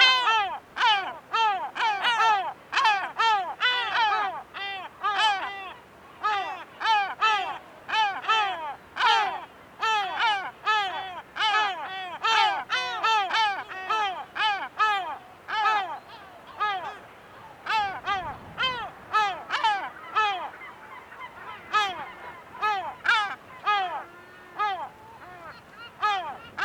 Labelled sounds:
Yellow-legged Gull (Larus michahellis)